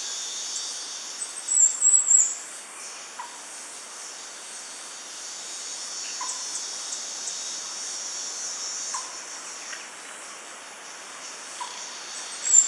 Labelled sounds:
Chestnut-crowned Warbler (Phylloscopus castaniceps)
- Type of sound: song